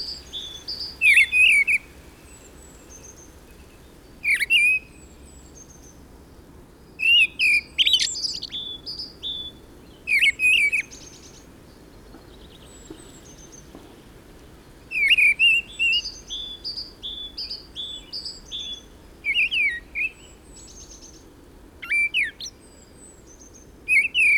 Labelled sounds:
Mistle Thrush (Turdus viscivorus)
- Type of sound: song